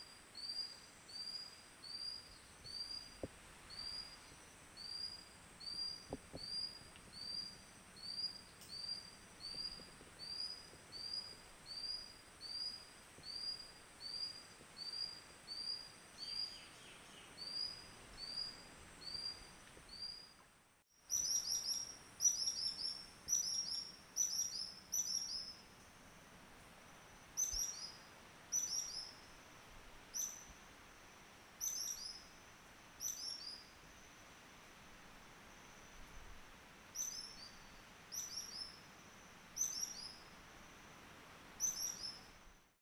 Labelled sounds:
Common Sandpiper (Actitis hypoleucos)
- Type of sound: call